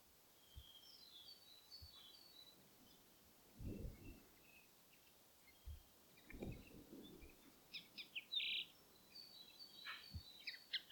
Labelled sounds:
Common Linnet (Linaria cannabina)
- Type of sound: song